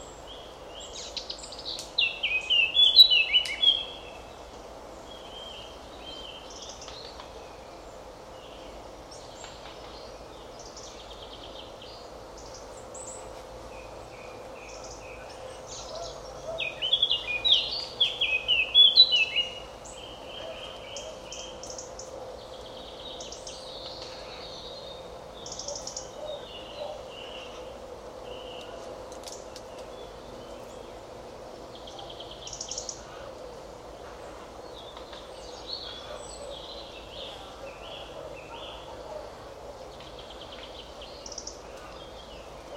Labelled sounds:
Eurasian Blackcap (Sylvia atricapilla)
- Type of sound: song